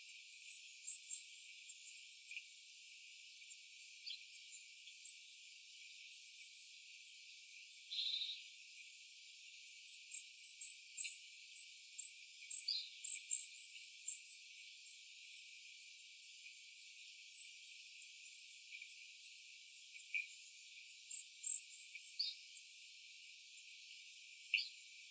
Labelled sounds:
Goldcrest (Regulus regulus)
- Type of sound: call